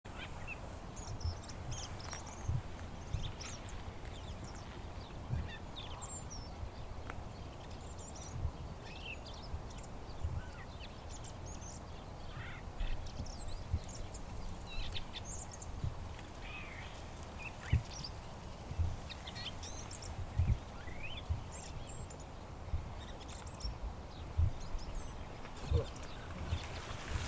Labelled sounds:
Song Thrush (Turdus philomelos)
- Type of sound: subsong
- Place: benacazón, sevilla, andalucía, Spain
- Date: 2015-01-20